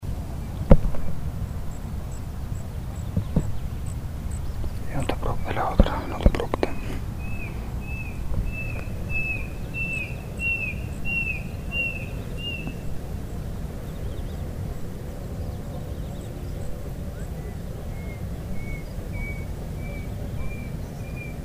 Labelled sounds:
Brushland Tinamou (Nothoprocta cinerascens)
- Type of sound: song
- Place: Aeropuerto de la ciudad de San Luis, San Luis, Argentina
- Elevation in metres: 400
- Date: 2012-02-06